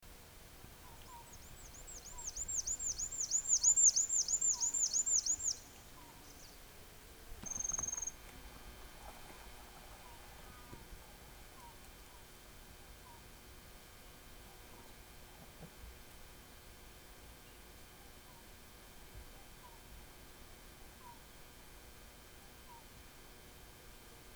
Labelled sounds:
Indochinese Bush Lark (Mirafra erythrocephala)
- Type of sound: song
- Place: Prey Srorng Community Forest, Oddar Meanchey Province, Cambodia
- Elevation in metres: 60
- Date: 2010-11-18 07:10
- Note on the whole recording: This cut is in two parts - the song gradually gets louder but this can only be appreciated by looking at both cuts...XC88228 is the second part